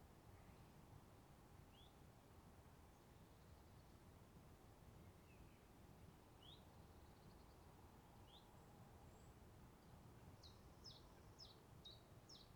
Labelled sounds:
Common Chiffchaff (Phylloscopus collybita)